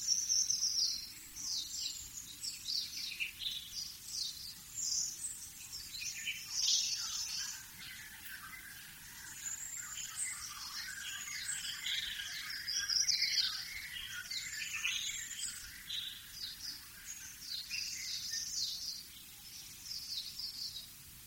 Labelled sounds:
Sulphur-breasted Warbler (Phylloscopus ricketti)
- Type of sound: song